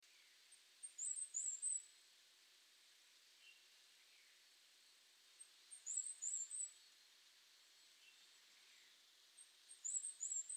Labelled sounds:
Chestnut-crowned Warbler (Phylloscopus castaniceps)
- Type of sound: song
- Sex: male
- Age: adult
- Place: 天目山, Hang Zhou Shi, Zhe Jiang Sheng, China
- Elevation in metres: 900
- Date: 2020-08-08 7:45